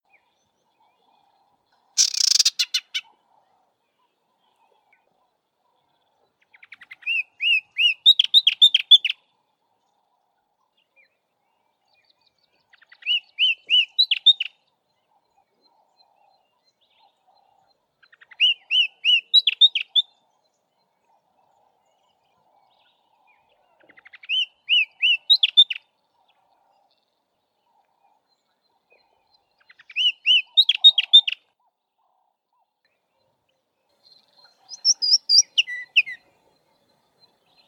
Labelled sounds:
Chestnut-vented Warbler (Curruca subcoerulea)
- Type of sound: song
- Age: adult
- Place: Aberdeen Plain (near Noagashoogte), Western District, Eastern Cape, South Africa
- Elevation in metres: 440
- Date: 2021-03-06 10:30
- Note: Bird singing while foraging in some Acacia karoo trees in the early morning in late summer